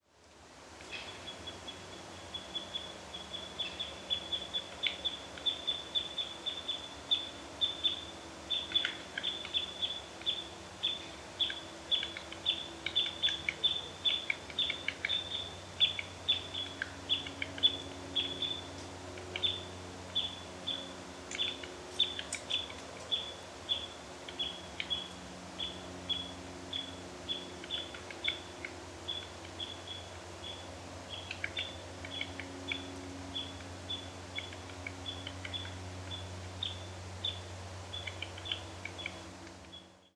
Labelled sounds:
Parrot Crossbill (Loxia pytyopsittacus)
- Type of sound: flight call, song
- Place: Kåddis, Umeå, Västerbottens län, Sweden
- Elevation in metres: 60
- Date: 2023-10-02 14:00
- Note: SNR 31dB (ISO/ITU). Call type N21